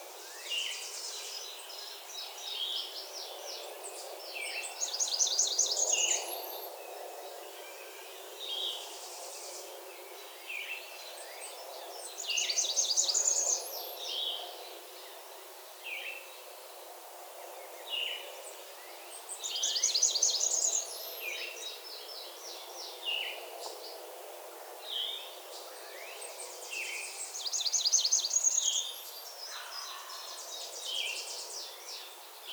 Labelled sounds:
Blackburnian Warbler (Setophaga fusca)
- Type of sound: song